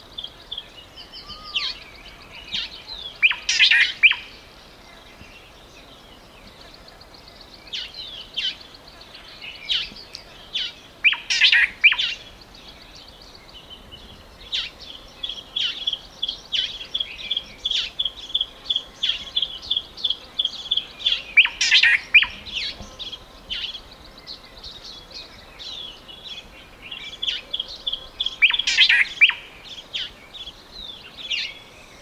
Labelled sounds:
Crimson-breasted Shrike (Laniarius atrococcineus)
- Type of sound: call